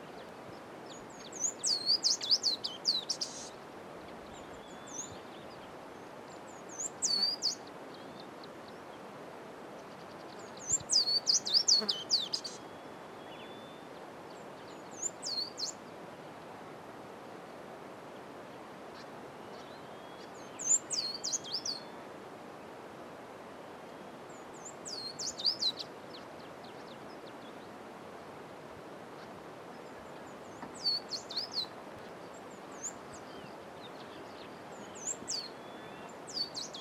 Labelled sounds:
Fairy Flycatcher (Stenostira scita)
- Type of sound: song